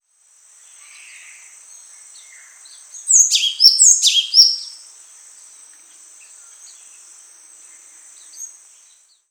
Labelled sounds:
Cinereous Tit (Parus cinereus)
- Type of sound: song, subsong
- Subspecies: ambiguus
- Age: adult
- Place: Kuala Selangor Nature Park (near Kuala Selangor), Selangor, Malaysia
- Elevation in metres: 10
- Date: 2019-12-23 10:30